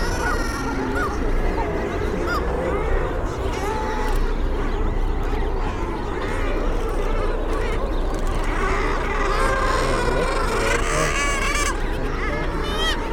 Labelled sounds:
Common Murre (Uria aalge)